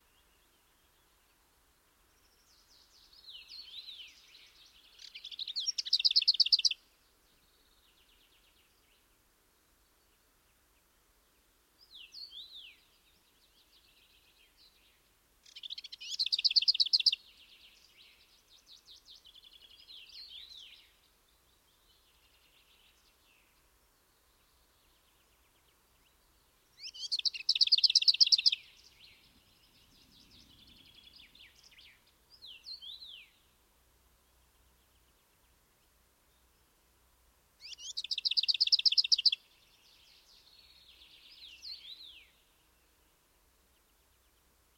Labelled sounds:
Lesser Whitethroat (Curruca curruca)
- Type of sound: song
- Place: Neringa, Lithuania
- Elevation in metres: 10